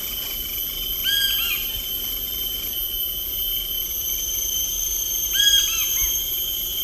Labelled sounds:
Crimson-winged Woodpecker (Picus puniceus)
- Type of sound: call
- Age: adult
- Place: Panti Bird Sanctuary, Johor, Malaysia
- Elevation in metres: 30
- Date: 2020-03-13 08:30